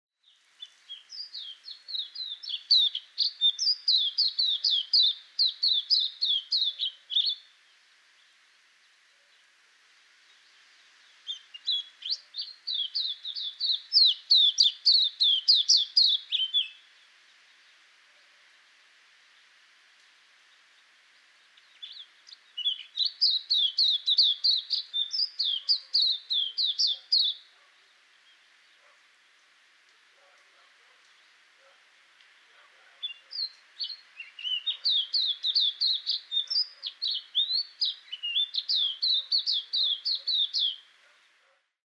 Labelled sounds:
Cape White-eye (Zosterops virens)
- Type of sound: song
- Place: Langebaan, Western Cape, South Africa
- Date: 2017-09-25 06:00